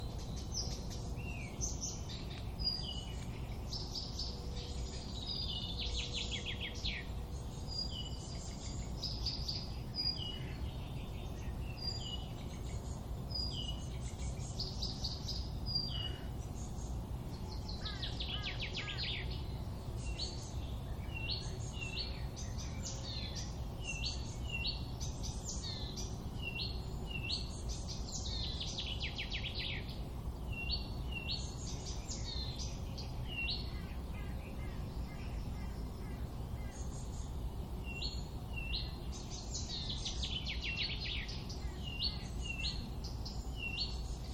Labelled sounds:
Blyth's Reed Warbler (Acrocephalus dumetorum)
- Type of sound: imitation, song, mimicry/imitation
- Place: Region Hannover (near Langenhagen), Niedersachsen, Germany
- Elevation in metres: 50
- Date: 2021-06-24 05:52